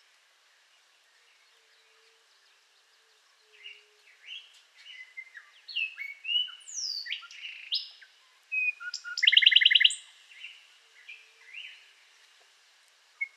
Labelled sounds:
Sinaloa Wren (Thryophilus sinaloa)
- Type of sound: song